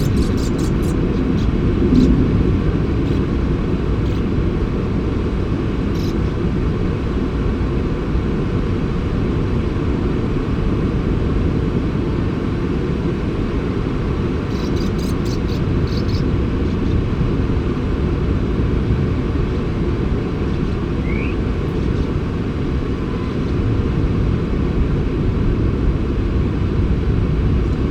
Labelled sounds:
Sand Martin (Riparia riparia)